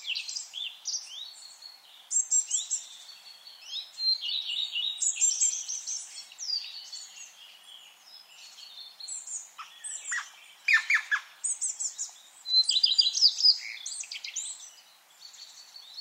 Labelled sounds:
Common Redstart (Phoenicurus phoenicurus)
- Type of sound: song